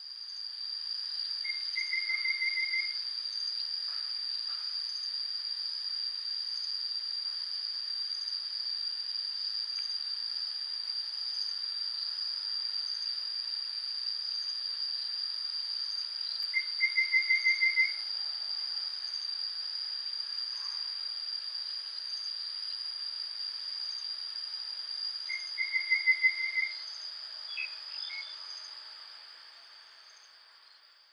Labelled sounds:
Buff-chested Babbler (Cyanoderma ambiguum)
- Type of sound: song
- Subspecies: adjunctum
- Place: Phou Phanang (Tun Wealth), Vientiane Prefecture, Laos
- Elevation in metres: 180
- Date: 2020-05-08 09:00
- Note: Originally mislabeled as Pin-striped Tit-Babbler. Assumed to be this species in this location, rather than Rufous-fronted Babbler